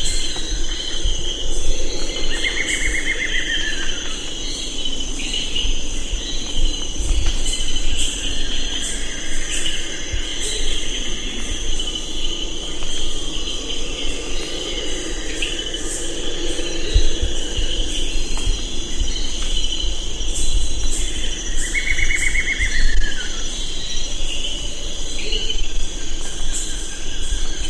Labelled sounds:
Amazonian Barred Woodcreeper (Dendrocolaptes certhia)
- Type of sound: call